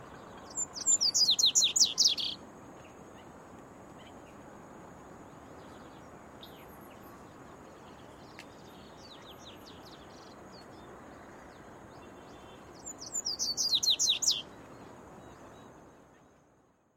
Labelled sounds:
Double-collared Seedeater (Sporophila caerulescens)
- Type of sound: song
- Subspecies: caerulescens
- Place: Reserva Ecológica Costanera Sur, Buenos Aires, Argentina
- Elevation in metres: 0
- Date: 2017-12-10 11:00